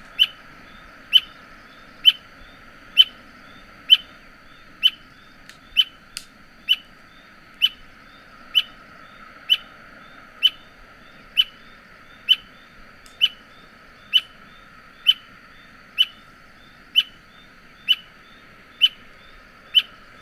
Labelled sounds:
Brasilia Tapaculo (Scytalopus novacapitalis)
- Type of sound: song